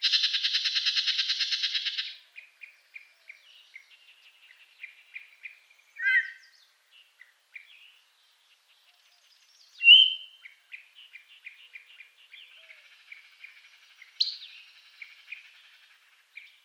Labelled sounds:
Yellow-breasted Chat (Icteria virens)
- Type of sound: song